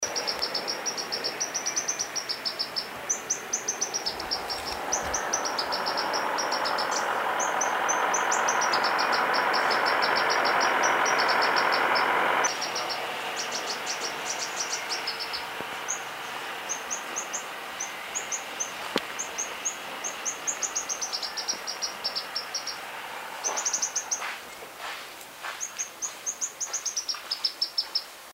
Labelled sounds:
Mrs. Gould's Sunbird (Aethopyga gouldiae)
- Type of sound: call
- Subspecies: gouldiae
- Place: Road between Dochula and Lamperi Royal Botanical Garden, Bhutan
- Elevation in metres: 2800
- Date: 2012-11-06 13:30
- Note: A silhouetted bird in the top of a tree just underneath the canopy moving about in an agitated fashion. Not 100% on ID